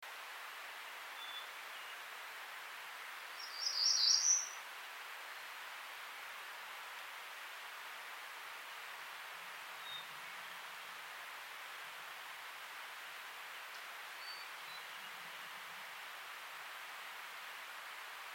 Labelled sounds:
Black-throated Grey Warbler (Setophaga nigrescens)
- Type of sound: song
- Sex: male
- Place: Tamanawas Falls Loop Trail, Mount Hood NF, Hood River County, Oregon, United States
- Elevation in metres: 1100
- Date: 2018-07-07 13:33